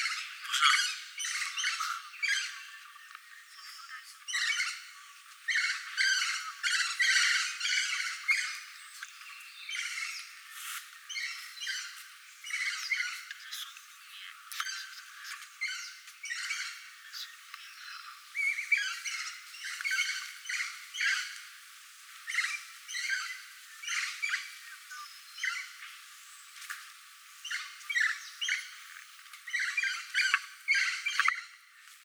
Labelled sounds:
Great Slaty Woodpecker (Mulleripicus pulverulentus)
- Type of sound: call